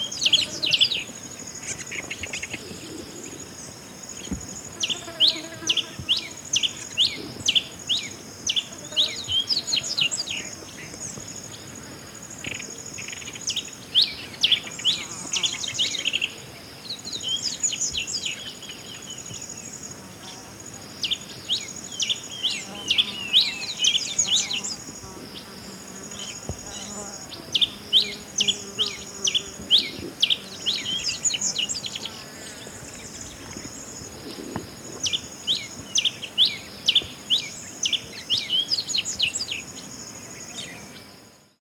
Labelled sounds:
Red Pileated Finch (Coryphospingus cucullatus)
- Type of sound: song